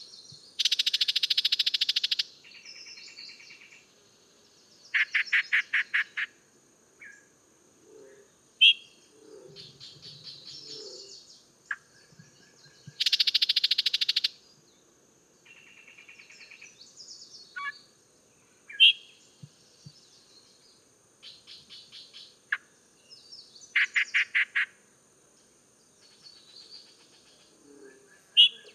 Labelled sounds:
Yellow-breasted Chat (Icteria virens)